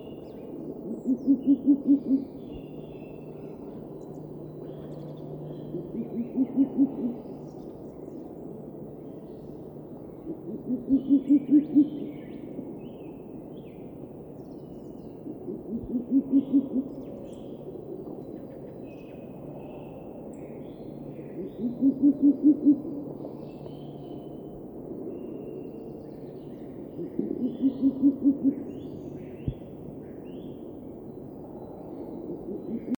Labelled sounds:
Ural Owl (Strix uralensis)